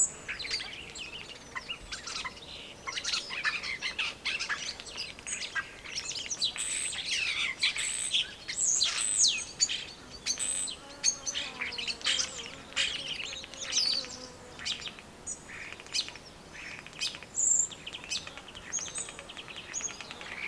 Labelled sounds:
Spotless Starling (Sturnus unicolor)
- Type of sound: song